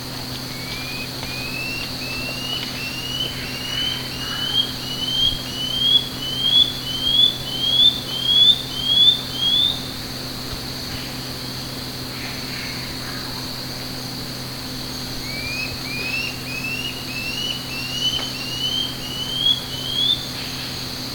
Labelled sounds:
Common Scale-backed Antbird (Willisornis poecilinotus)
- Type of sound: song
- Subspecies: lepidonota
- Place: La Selva Lodge, Sucumbios/Napo, Ecuador
- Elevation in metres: 230
- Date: 1991-02-12
- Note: Male near nest